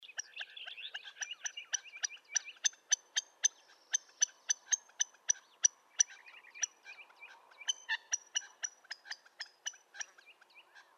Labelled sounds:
Gambel's Quail (Callipepla gambelii)
- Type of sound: call
- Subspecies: gambelii
- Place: Rodeo, Hidalgo County, New Mexico, United States
- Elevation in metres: 1200
- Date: 2015-05-30 07:09
- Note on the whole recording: agitated male calling from an exposed perch 2m up